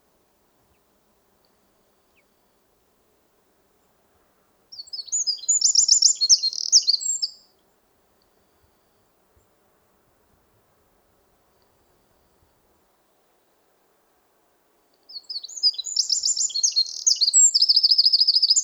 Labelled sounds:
Eurasian Wren (Troglodytes troglodytes)
- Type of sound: song